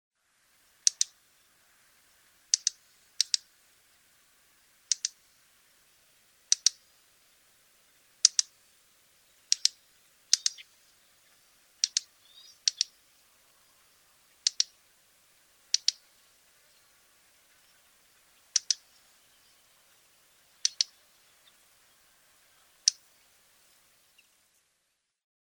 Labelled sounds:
Green Kingfisher (Chloroceryle americana)
- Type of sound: call
- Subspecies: mathewsii
- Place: Ruta 1 y arroyo Pajaro Blanco (Alejandra), San Javier, Santa Fe, Argentina
- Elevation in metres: 1